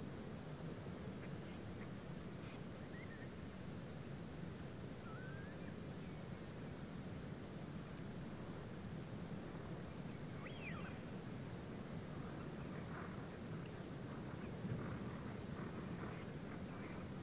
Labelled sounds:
Redwing (Turdus iliacus)
- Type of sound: nocturnal flight call